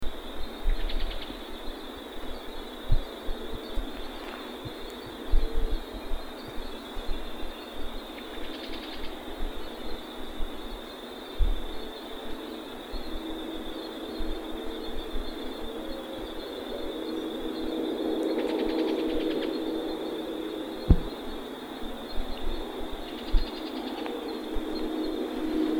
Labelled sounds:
Black-capped Antwren (Herpsilochmus atricapillus)
- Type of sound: call
- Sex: male
- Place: Araraquara, São Paulo, Brazil
- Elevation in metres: 600
- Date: 2012-06-18 07:00
- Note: FNJV 29540 - Casa da Floresta